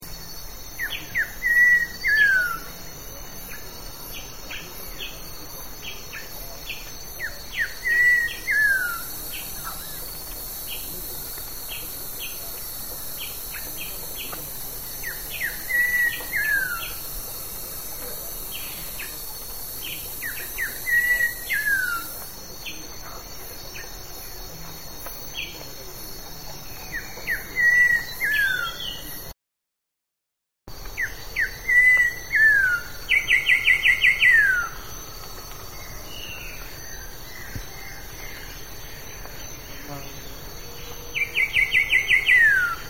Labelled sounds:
Blue-grey Saltator (Saltator coerulescens)
- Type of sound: song
- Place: Hamburgo, Riberalta, Beni, Bolivia
- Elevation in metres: 135
- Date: 1994-04-04 6:25
- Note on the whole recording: Both parts are from the same bird.Consists of two parts, tape recorded within a few minutes